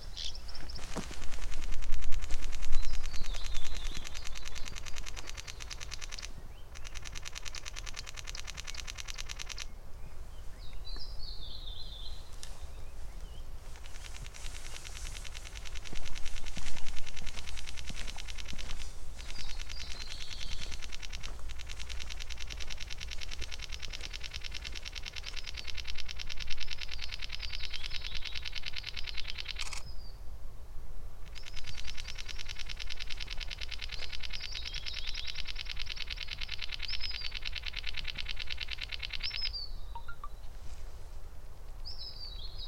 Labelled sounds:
Brown Bush Warbler (Locustella luteoventris)
- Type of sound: song